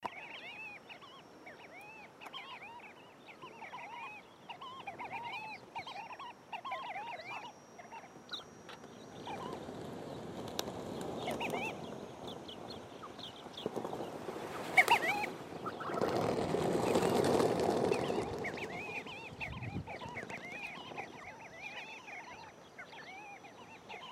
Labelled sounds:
Namaqua Sandgrouse (Pterocles namaqua)
- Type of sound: flight call
- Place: Kgalagadi South, Kgalagadi District, Botswana
- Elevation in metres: 1000
- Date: 2017-11-18 10:00
- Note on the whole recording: A large flock of Namaqua Sandgrouse seen circling a water hole in the middle of the Kalahari desert. They circled a few times before landing and quickly drinking. They are regularly attacked by raptors when drinking so are very skittish